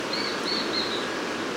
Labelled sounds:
Besra (Accipiter virgatus)
- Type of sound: song
- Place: Dongyin Playground, Taiwan
- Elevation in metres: 50
- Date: 2021-04-20 06:30